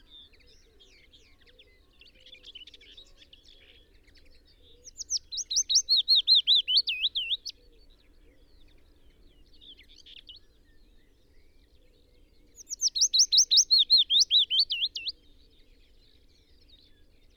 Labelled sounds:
Willow Warbler (Phylloscopus trochilus)
- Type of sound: song